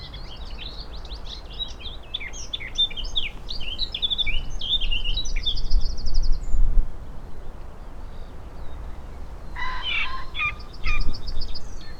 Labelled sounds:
Eurasian Blackcap (Sylvia atricapilla)
- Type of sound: song